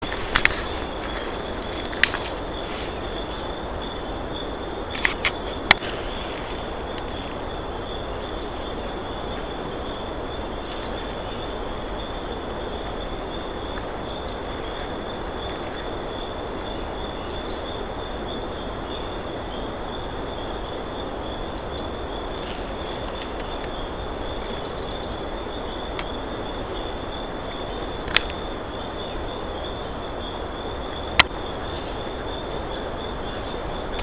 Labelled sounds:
Rufous-breasted Flycatcher (Leptopogon rufipectus)
- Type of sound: call
- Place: Otun Quimbaya, Pereira, Risaralda, Colombia
- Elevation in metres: 1900
- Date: 2015-05-18 10:00